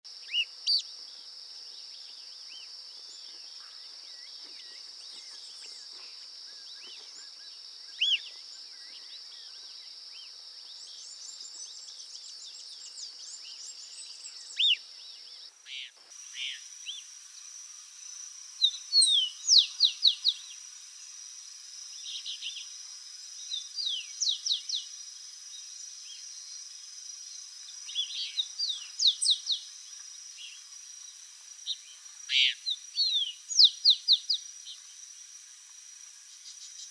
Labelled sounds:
Lesser Elaenia (Elaenia chiriquensis)
- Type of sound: call, song
- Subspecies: albivertex
- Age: adult
- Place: near Atén, Franz Tamayo, Departamento de La Paz, Bolivia
- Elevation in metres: 1500
- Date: 2023-10-24 06:33
- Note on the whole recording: calls believed to be of Lesser, versus Yellow-bellied, which was also present; my competence is limited, though; interval shortened at 0:15 for a buzzy call I think is Lesser, three more after shortened at 0:16; shortened at 0:42 for two more clear calls; shortened at 0:49; shortened at 1:28 for song and calls; shortened at 2:11, more songs, the loudest after 2:37; shortened at 2:48, I guess a burry version of the usually clearer 'wheest' inverted 'U"-shaped call?; shortened at 3:31, multiple birds, probably all different than recorded earlier, mostly song; quality variable, with some good material in several sections